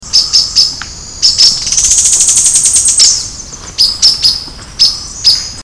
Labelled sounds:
Pacific Tuftedcheek (Pseudocolaptes johnsoni)
- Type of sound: song
- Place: Mashpi Reserve turnoff, 9km past La Delicia, Pichincha, Ecuador
- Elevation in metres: 1350
- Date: 2009-12-10 9:00